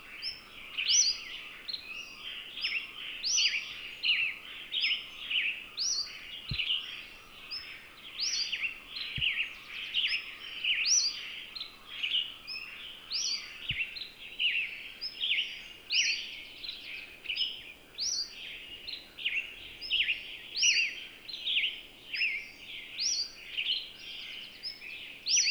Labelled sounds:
Cordilleran Flycatcher (Empidonax occidentalis)
- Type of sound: dawn song